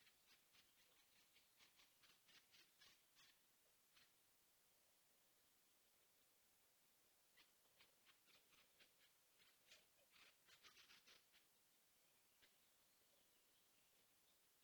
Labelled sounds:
Eurasian Reed Warbler (Acrocephalus scirpaceus)
- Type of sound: song